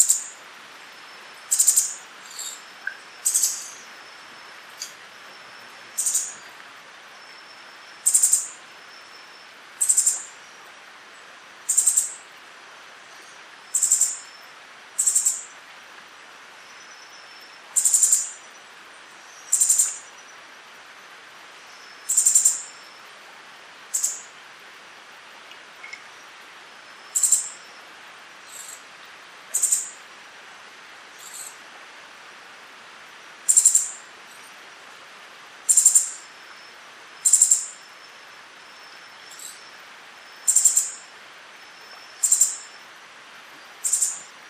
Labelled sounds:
Sharp-tailed Streamcreeper (Lochmias nematura)